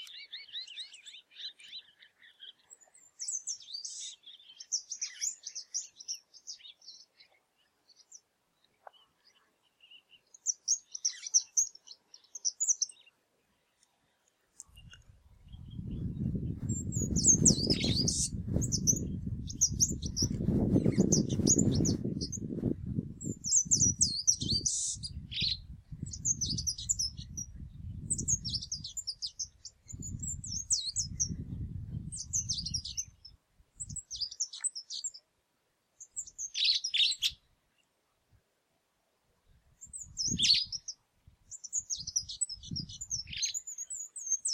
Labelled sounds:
Fairy Flycatcher (Stenostira scita)
- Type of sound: song